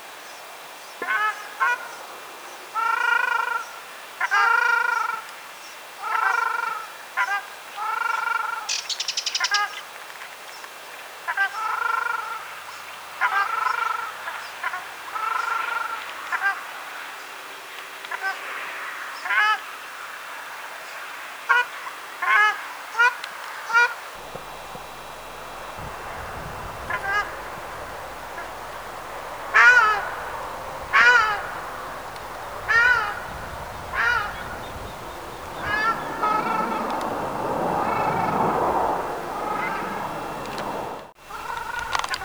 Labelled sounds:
Ruddy Shelduck (Tadorna ferruginea)
- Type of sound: alarm call